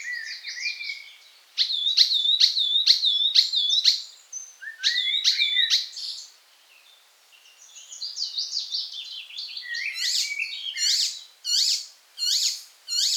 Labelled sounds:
Icterine Warbler (Hippolais icterina)